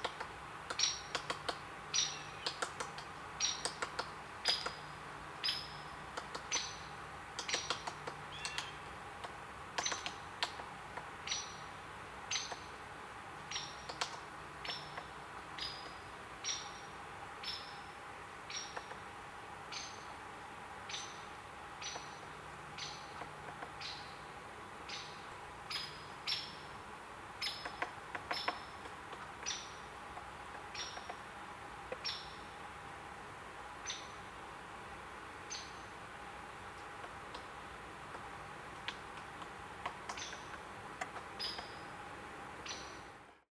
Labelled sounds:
Hairy Woodpecker (Leuconotopicus villosus)
- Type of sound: call